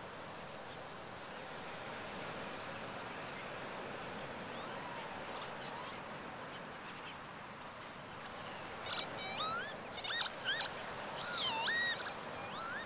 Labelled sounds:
Northern Lapwing (Vanellus vanellus)
- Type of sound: nocturnal flight call